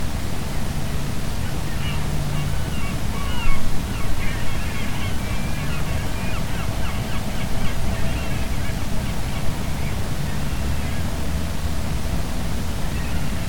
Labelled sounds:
Yellow-legged Gull (Larus michahellis)
- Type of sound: nocturnal flight call
- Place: Saint-Gervais-en-Belin, Sarthe, Pays de la Loire, France
- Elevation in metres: 50
- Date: 2021-08-22 23:31
- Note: Record extracted from 10h long nocmig recording. Needs verification by the community, I am not sure. Recorder: audacity on DELL Latitude D630 (debian 11 Bullseye, Gnome) with jack microphone: 2 primo EM272 capsules soldered in parallel, on a pseudo parabola (bird feeder baffle). Sound amplified to -3dB using audacity before export